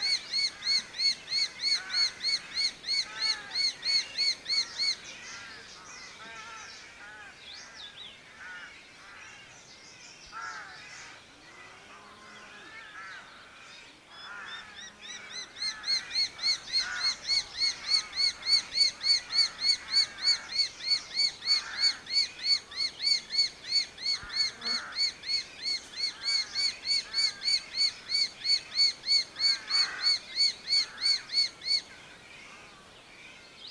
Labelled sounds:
Eurasian Hobby (Falco subbuteo)
- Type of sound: call